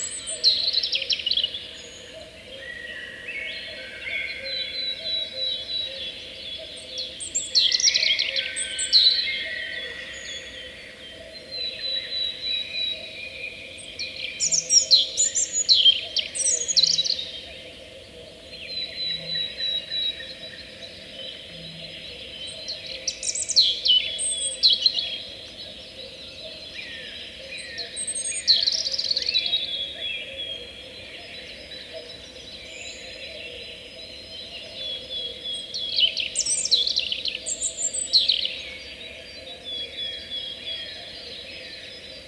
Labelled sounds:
Song Thrush (Turdus philomelos)
- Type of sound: song